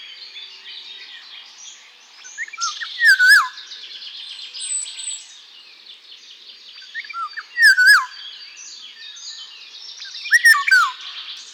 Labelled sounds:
Eurasian Golden Oriole (Oriolus oriolus)
- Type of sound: song